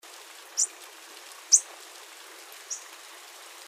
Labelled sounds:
Koepcke's Hermit (Phaethornis koepckeae)
- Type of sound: flight call
- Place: Tunnel near Tarapoto, San Martin, Peru
- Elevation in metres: 1100
- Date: 2009-12-23 09:20
- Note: three flight calls from a bird flying away